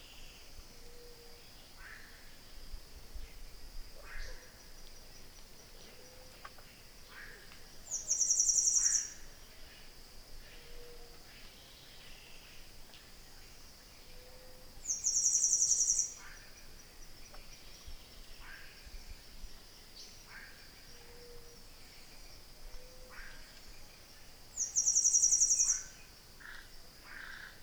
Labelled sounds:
Temminck's Seedeater (Sporophila falcirostris)
- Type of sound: song